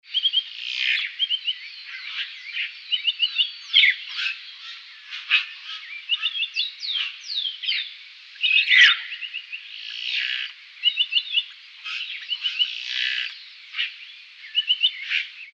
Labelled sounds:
Piratic Flycatcher (Legatus leucophaius)
- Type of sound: song
- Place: San Pedro, Misiones, Argentina
- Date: 2004-12-01